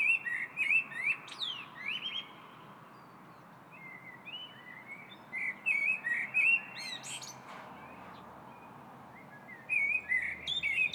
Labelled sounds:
Common Blackbird (Turdus merula)